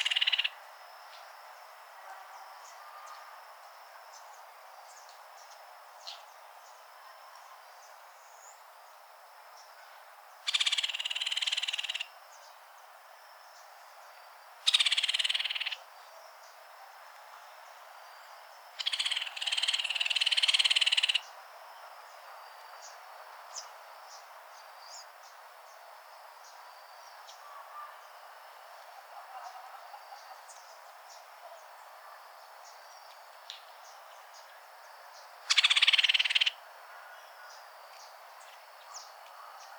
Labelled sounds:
Red-crowned Woodpecker (Melanerpes rubricapillus)